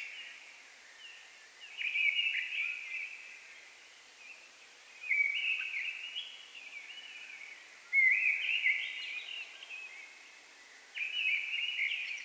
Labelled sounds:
Mistle Thrush (Turdus viscivorus)
- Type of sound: song